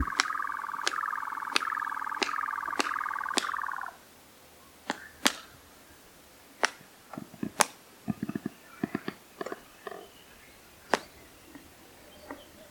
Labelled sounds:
European Nightjar (Caprimulgus europaeus)
- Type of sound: song
- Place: Kalmthout, Antwerp, Flanders, Belgium
- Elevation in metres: 20
- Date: 2020-05-31 00:00